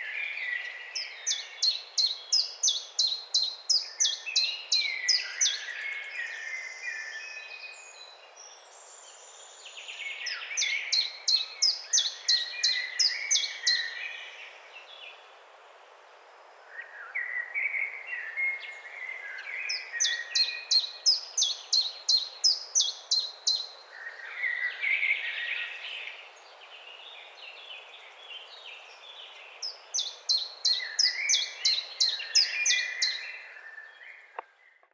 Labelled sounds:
Common Chiffchaff (Phylloscopus collybita)
- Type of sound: song